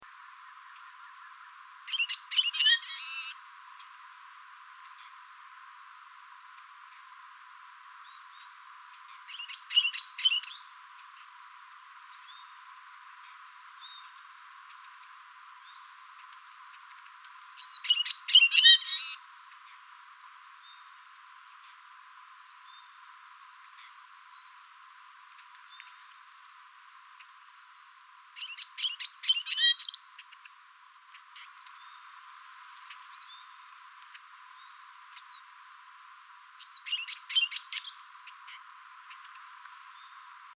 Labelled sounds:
Eurasian Siskin (Spinus spinus)
- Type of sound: song
- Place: Knyszyn Forest (near Cieliczanka), Podlaskie Voivodeship, Poland
- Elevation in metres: 150
- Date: 2014-03-14 09:00